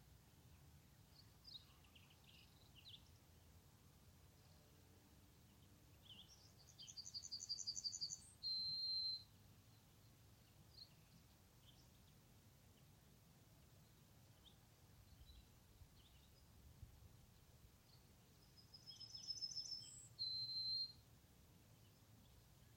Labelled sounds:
Yellowhammer (Emberiza citrinella)
- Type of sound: song